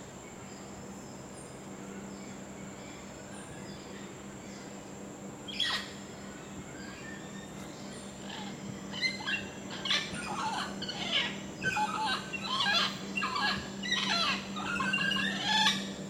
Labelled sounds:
Southern Mealy Amazon (Amazona farinosa)
- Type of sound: song